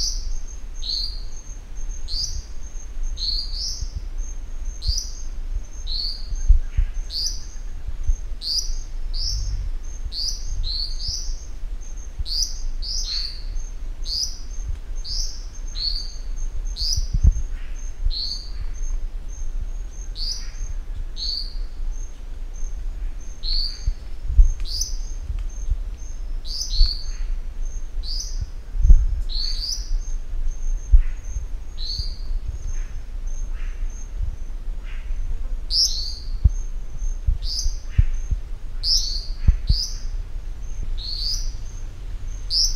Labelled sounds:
Yellow-olive Flatbill (Tolmomyias sulphurescens)
- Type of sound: song